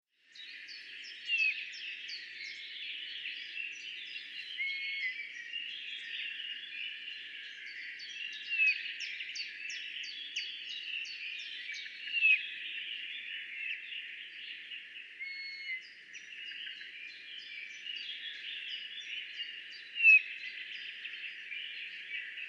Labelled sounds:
Eurasian Bullfinch (Pyrrhula pyrrhula)
- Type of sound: song
- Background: Vink)
- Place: Hotton, Luxembourg, Belgium
- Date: 2008-05-24 09:10